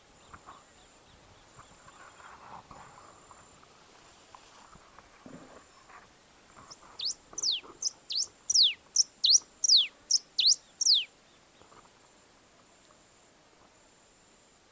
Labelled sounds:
Black-and-rufous Warbling Finch (Poospiza nigrorufa)
- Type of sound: song